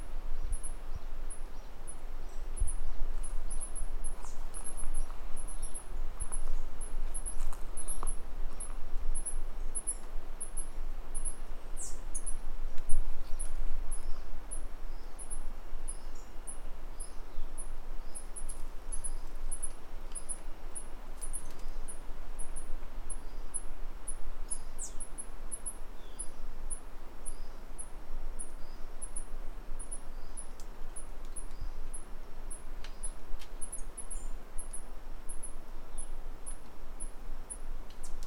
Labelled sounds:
Common Bush Tanager (Chlorospingus flavopectus)
- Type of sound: call